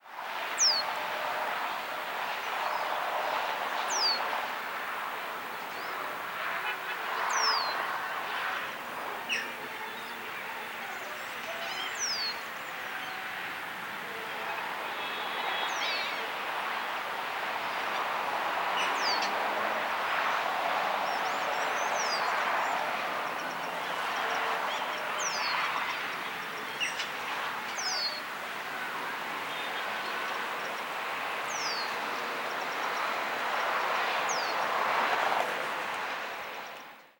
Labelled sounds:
Scrub Blackbird (Dives warczewiczi)
- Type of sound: call
- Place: Lima, Lima, Lima, Peru
- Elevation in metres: 10
- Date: 2015-03-01 15:00